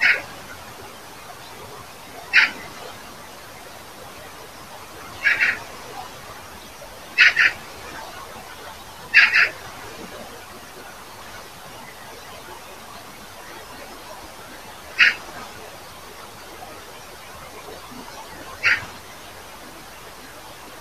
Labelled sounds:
Eurasian Magpie (Pica pica)
- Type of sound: call